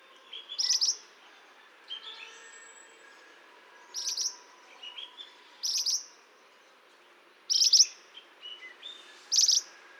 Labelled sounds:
Swinhoe's Minivet (Pericrocotus cantonensis)
- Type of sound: call
- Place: Wu Yuan area, Shang Rao Shi, Jiang Xi Sheng, China
- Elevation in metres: 80
- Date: 2005-04-25 08:30
- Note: One bird unseen in compound with large trees and shrubs. Normalised, 12dB HP 1kHz